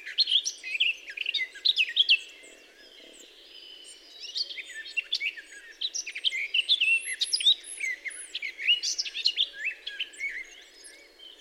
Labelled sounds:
Garden Warbler (Sylvia borin)
- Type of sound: song